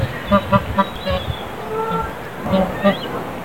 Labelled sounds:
Bar-headed Goose (Anser indicus)
- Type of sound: alarm call
- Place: Paris, Paris, Île-de-France, France
- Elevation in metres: 60
- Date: 2019-05-14 12:30